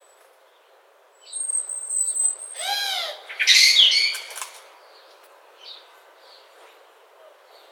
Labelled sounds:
Eurasian Collared Dove (Streptopelia decaocto)
- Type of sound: flight call
- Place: Augsburg, Vogelmauer 13, Germany
- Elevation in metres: 480
- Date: 2015-03-24
- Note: at my home - in backyard